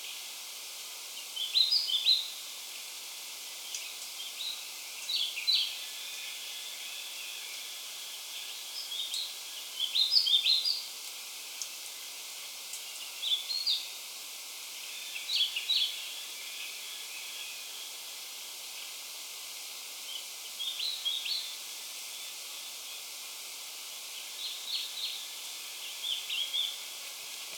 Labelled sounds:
Bianchi's Warbler (Phylloscopus valentini)
- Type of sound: song